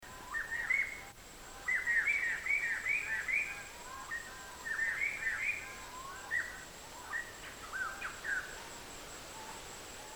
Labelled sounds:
White-crested Laughingthrush (Garrulax leucolophus)
- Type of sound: call
- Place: Andong Bor Community Forest, Oddar Meanchey Province, Cambodia
- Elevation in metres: 65
- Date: 2010-11-08 10:15